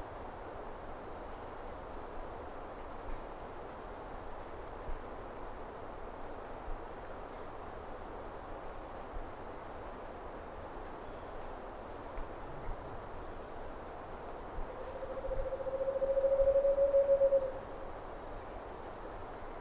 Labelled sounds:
Scaled Antpitta (Grallaria guatimalensis)
- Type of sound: song